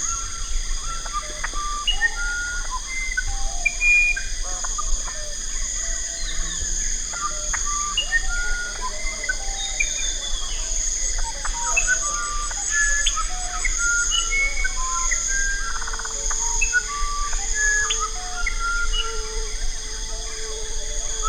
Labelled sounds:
Musician Wren (Cyphorhinus arada)
- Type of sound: song